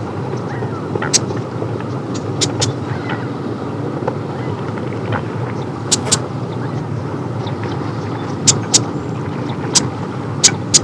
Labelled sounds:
Song Sparrow (Melospiza melodia)
- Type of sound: alarm call, call, flight call
- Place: Sonny Bono Salton Sea National Wildlife Refuge, near Calipatria, Imperial County, California, United States
- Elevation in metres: -70
- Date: 2017-02-15 14:50